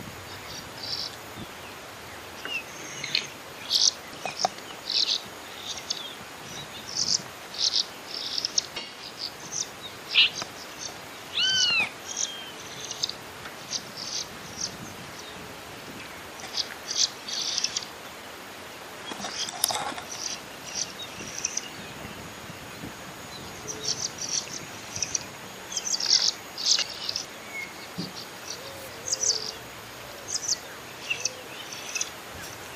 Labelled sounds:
Black-collared Swallow (Pygochelidon melanoleuca)
- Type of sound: flight call, song
- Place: Santa Rita do Novo Destino, Goiás, Chácara Jayrson, Brazil
- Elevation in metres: 500
- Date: 2022-06-16 9:04